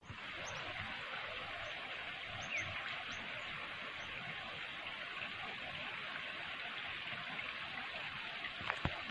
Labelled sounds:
Usambara Double-collared Sunbird (Cinnyris usambaricus)
- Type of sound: call
- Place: Taita hills, iyale section, Wundanyi, Taita-Taveta County, Kenya
- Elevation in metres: 1300
- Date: 2022-07-02 16:32